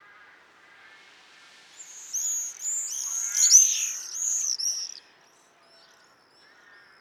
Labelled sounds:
Common Swift (Apus apus)
- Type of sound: flight call
- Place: Lockton, North Yorkshire, England, United Kingdom
- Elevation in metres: 160
- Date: 1992-05-27 21:00
- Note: single flypast small party